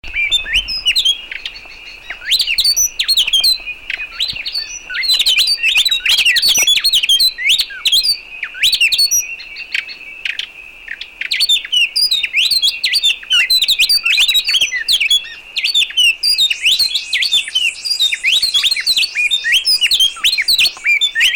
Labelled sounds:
Hermit Wood Wren (Henicorhina anachoreta)
- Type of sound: duet
- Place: above RNA El Dorado, Sierra de Santa Marta, Magdalena, Colombia
- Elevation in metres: 2600
- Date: 2022-03-13 07:00
- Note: Birds started calling suddenly when we approach